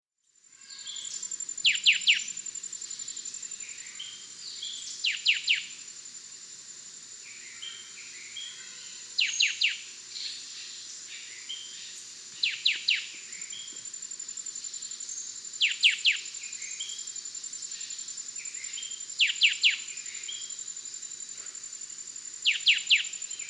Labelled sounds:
Spot-crowned Euphonia (Euphonia imitans)
- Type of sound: song
- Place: Esquinas lodge, Piedras Blancas NP, Puntarenas, Costa Rica
- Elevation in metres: 100
- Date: 2010-03-21 13:20